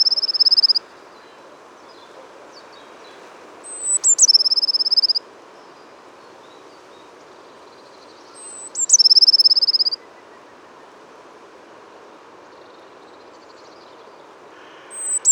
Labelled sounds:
Eurasian Blue Tit (Cyanistes caeruleus)
- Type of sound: song